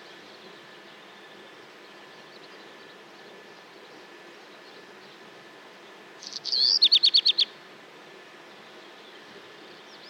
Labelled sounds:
Common Redstart (Phoenicurus phoenicurus)
- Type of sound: song